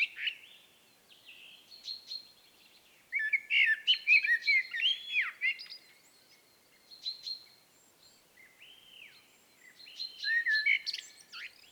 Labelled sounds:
Common Blackbird (Turdus merula)
- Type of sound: song